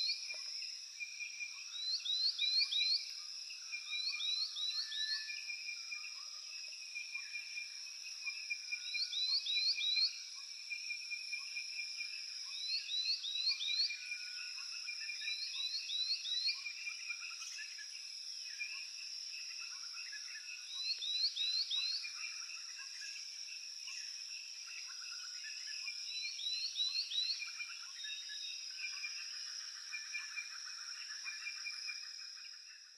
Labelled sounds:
Fraser's Rufous Thrush (Stizorhina fraseri)
- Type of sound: song